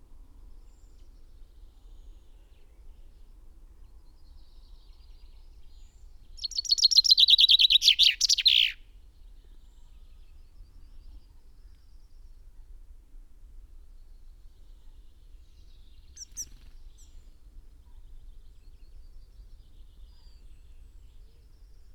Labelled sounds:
Common Chaffinch (Fringilla coelebs)
- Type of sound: song